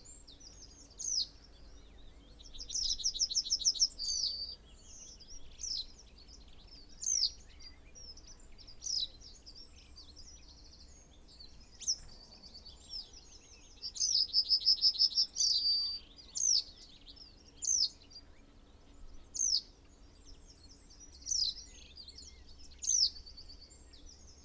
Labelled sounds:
Western Yellow Wagtail (Motacilla flava)